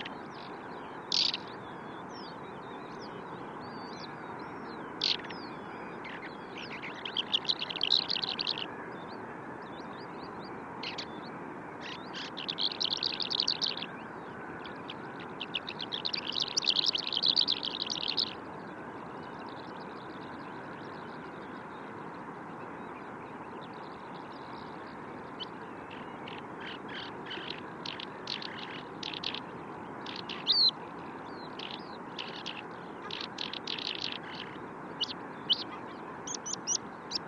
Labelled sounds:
Mediterranean Short-toed Lark (Alaudala rufescens)